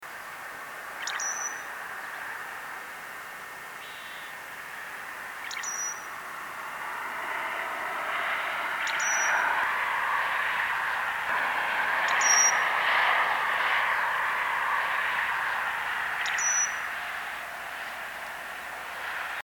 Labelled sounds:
Loggerhead Shrike (Lanius ludovicianus)
- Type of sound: call
- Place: Petroleum Club Rd., Maricopa, Kern County, California, United States
- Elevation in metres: 200
- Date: 2015-05-05 06:40